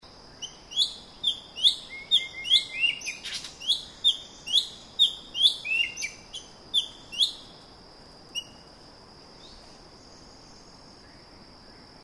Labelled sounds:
Bronzed Drongo (Dicrurus aeneus)
- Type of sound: alarm call
- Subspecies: braunianus
- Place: Qimei, Ruisui Township, Hualien County, Taiwan
- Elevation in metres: 100
- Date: 2012-03-30 08:13
- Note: Alarm call of a individual guarding its nest after a raptor passed by